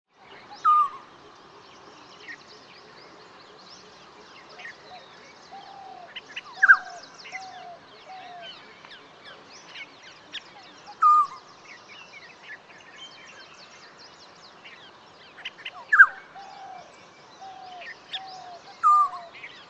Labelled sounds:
Black-hooded Oriole (Oriolus xanthornus)